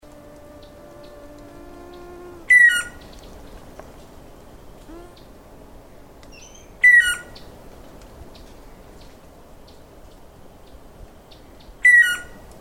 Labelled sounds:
Red-and-white Antpitta (Grallaria erythroleuca)
- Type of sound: call
- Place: Peru Cusco, Manu, EB Wayqecha, Peru
- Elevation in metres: 3000
- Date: 2010-09-19 9:00